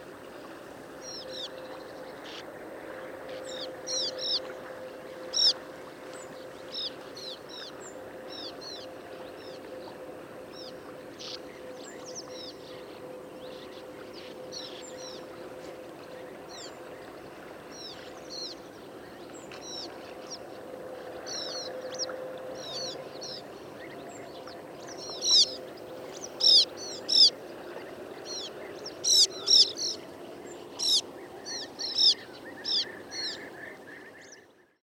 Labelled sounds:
Sand Martin (Riparia riparia)
- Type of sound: flight call